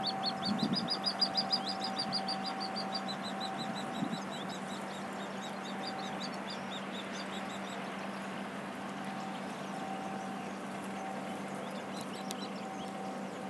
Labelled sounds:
Little Grebe (Tachybaptus ruficollis)
- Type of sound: begging call
- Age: juvenile
- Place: Vallès Oriental (near Granollers), Barcelona, Catalunya, Spain
- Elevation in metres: 100
- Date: 2019-04-04 11:30